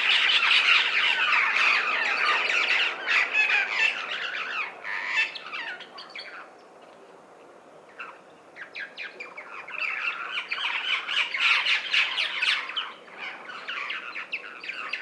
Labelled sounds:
White-fronted Amazon (Amazona albifrons)